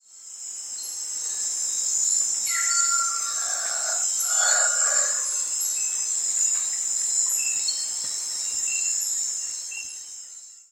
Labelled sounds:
Marail Guan (Penelope marail)
- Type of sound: aberrant, song
- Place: Montsinéry-Tonnegrande, Rivière des Cascades, French Guiana
- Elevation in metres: 10
- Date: 2019-10-13 18:30